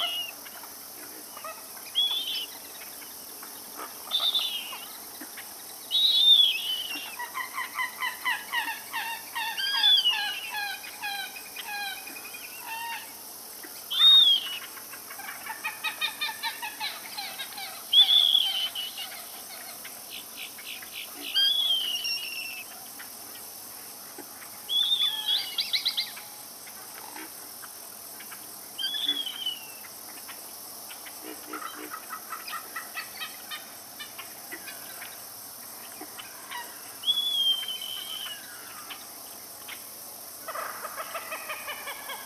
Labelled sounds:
Common Gallinule (Gallinula galeata)